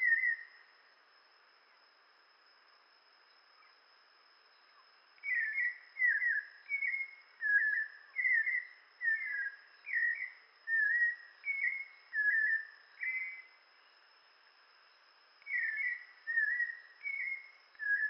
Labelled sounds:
White-necked Thrush (Turdus albicollis)
- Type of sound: song